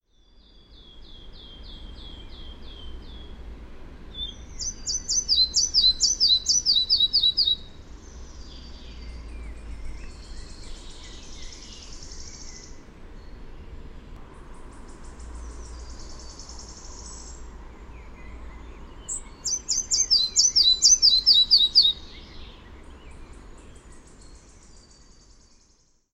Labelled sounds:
Red-breasted Flycatcher (Ficedula parva)
- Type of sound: song
- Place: Taberg station, Jönköping, Jönköpings län, Sweden
- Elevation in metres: 220
- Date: 2019-05-18 08:00